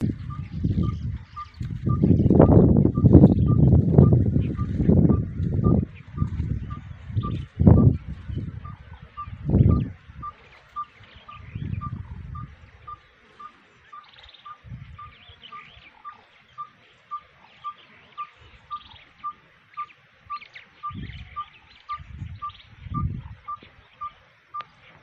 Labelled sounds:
Red-fronted Tinkerbird (Pogoniulus pusillus)
- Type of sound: song
- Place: Mandegee farm, oloitoktok, Kenya
- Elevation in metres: 1500
- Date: 2020-11-20 13:51